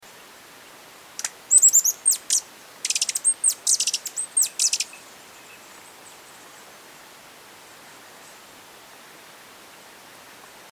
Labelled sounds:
Rufous-capped Thornbill (Chalcostigma ruficeps)
- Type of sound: song
- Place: Tapichalaca NR, Zamora Chinchipe, Ecuador
- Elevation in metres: 2600
- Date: 2018-03-30